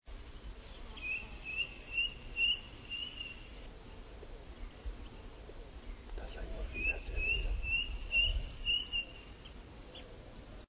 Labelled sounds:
Striped Cuckoo (Tapera naevia)
- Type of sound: song
- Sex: female, male
- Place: 10 km west of Santa María, Punilla, Córdoba, Argentina
- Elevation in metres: 750
- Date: 1984-11-27 09:30
- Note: Songs of a cuckoo of unknown sex, partially hidden in a tala tree. This "long song" is rendered as "tres pesos pide" in Panamá